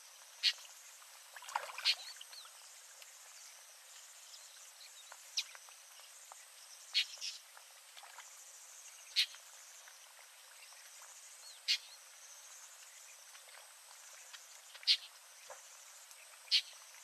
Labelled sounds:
Black-headed Weaver (Ploceus melanocephalus)